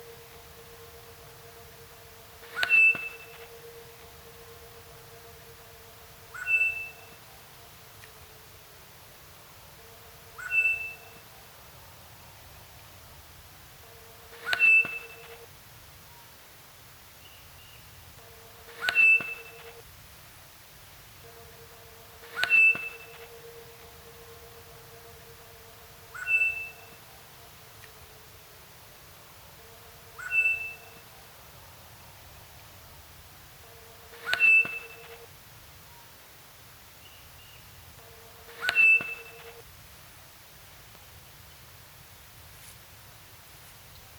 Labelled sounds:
Lafresnaye's Vanga (Xenopirostris xenopirostris)
- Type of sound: call
- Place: Ifaty, Moosa park, Madagascar
- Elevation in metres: 10
- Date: 2018-05-25 07:30
- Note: Single individual 6 meters high in thorny tree, called several times before flying away. Calls are similar to those recorded as XC26420 and XC155075